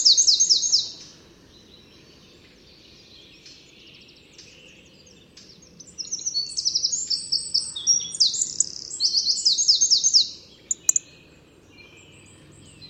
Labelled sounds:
Eurasian Wren (Troglodytes troglodytes)
- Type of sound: song